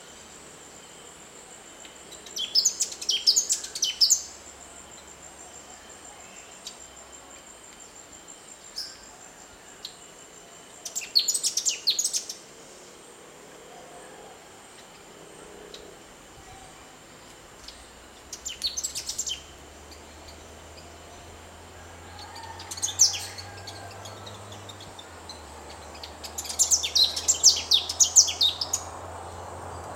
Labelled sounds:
Principe Speirops (Zosterops leucophaeus)